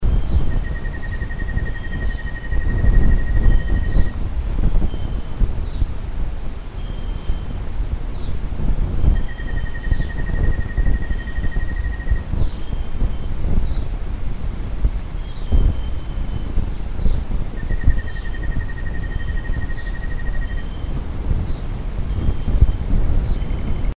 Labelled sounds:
Chestnut Antpitta (Grallaria blakei)
- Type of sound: song
- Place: Pacoyan Property, Carpish Mountains, Peru
- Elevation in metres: 2900
- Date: 2009-10-23 15:40